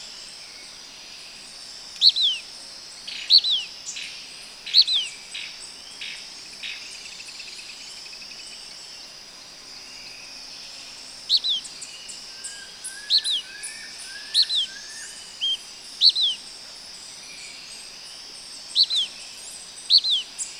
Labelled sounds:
Blackish Pewee (Contopus nigrescens)
- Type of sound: dawn song